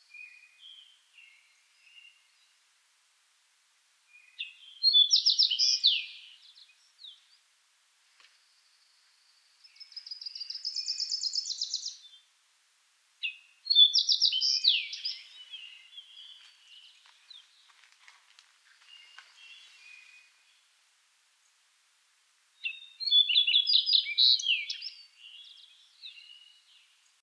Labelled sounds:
Slate-colored Fox Sparrow (Passerella schistacea)
- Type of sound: song